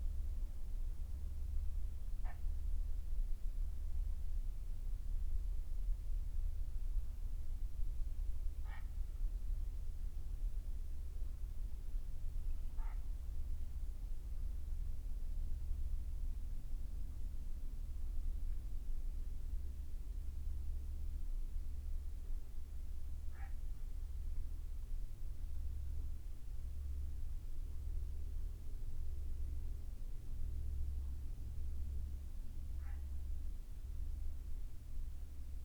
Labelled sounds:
Great Blue Heron (Ardea herodias)
- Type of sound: nocturnal flight call